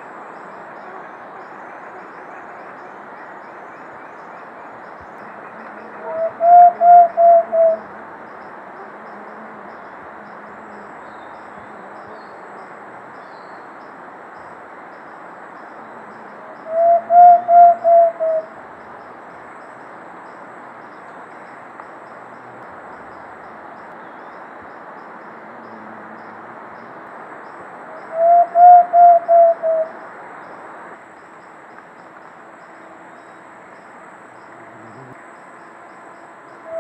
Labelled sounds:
Thrush-like Antpitta (Myrmothera campanisona)